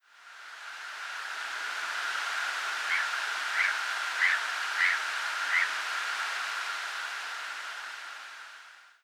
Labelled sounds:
Black-headed Gull (Chroicocephalus ridibundus)
- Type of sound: flight call
- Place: Tychy Hetmańska (near Tychy), Tychy, śląskie, Poland
- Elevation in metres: 260
- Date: 2019-07-19 03:16